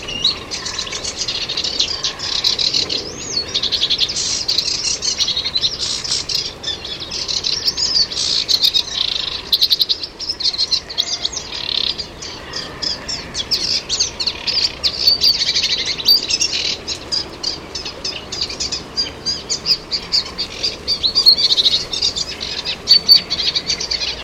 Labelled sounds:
Sedge Warbler (Acrocephalus schoenobaenus)
- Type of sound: song